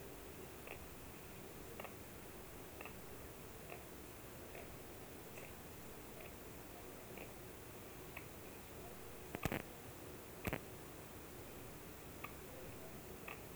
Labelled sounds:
Poecilimon inflatus